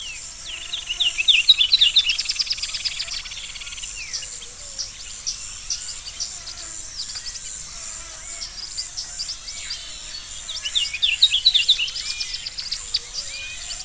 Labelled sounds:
Masked Yellowthroat (Geothlypis aequinoctialis)
- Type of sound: song
- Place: Tucupita area, Delta Amac, Venezuela
- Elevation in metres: 20
- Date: 2003-08-03 07:30
- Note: ID certainty 100%. (Archiv. tape 175 side A track 45 seq. A)